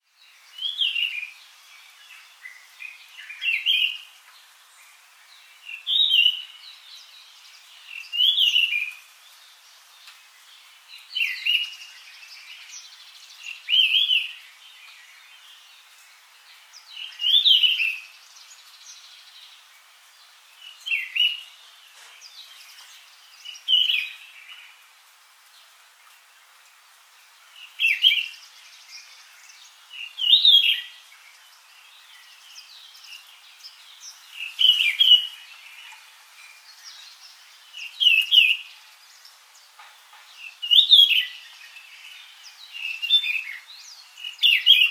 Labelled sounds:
Cape Robin-Chat (Cossypha caffra)
- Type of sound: song
- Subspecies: iolaema
- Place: Farasi Lane, Nairobi, Kenya
- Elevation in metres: 1800
- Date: 2017-08-03 06:33
- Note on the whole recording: Early morning garden songster. Recorded using iPhone 5s, high pass filter used to reduce background noise